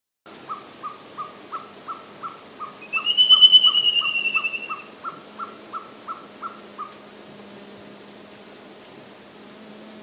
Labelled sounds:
Slaty-crowned Antpitta (Grallaricula nana)